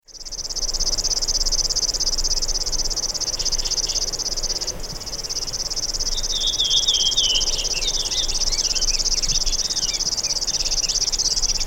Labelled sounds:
River Warbler (Locustella fluviatilis)
- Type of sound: song
- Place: Eksjö, Jönköping County, Sweden
- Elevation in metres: 50
- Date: 2014-06-01 23:00